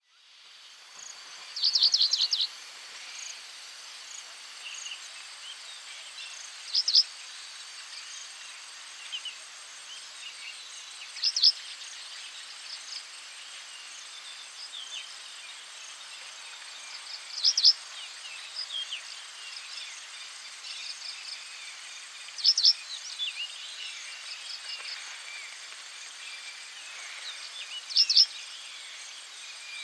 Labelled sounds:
Paddyfield Pipit (Anthus rufulus)
- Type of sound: call, flight call, song
- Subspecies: rufulus
- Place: Lai Ngao (near Muang Yai), Wiang Kaen District, Chiang Rai, Thailand
- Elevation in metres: 340
- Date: 2023-05-14 16:40
- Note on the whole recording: Presumed male in display flight and landing on power line where it continued to call